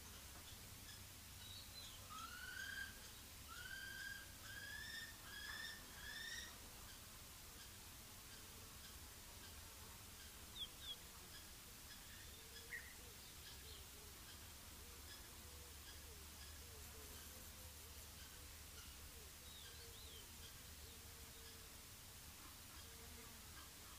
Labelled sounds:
Common Kestrel (Falco tinnunculus)